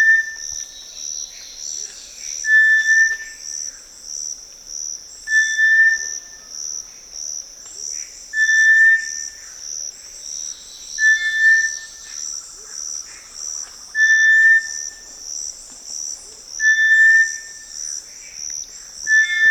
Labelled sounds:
Cinereous Tinamou (Crypturellus cinereus)